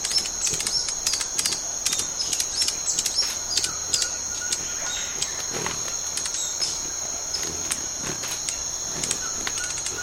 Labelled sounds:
Fork-tailed Woodnymph (Thalurania furcata)
- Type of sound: call
- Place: Cordillera Escalera, Koepcke's Hermit feeding station, San Martin, Peru
- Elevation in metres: 750
- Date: 2014-05-20 10:30
- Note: At the feeders